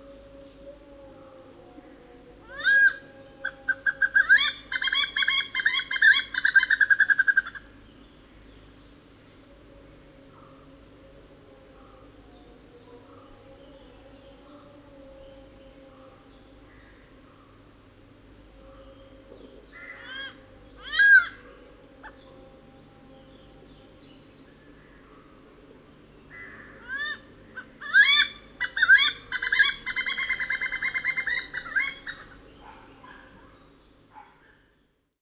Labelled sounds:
Malabar Grey Hornbill (Ocyceros griseus)
- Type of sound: call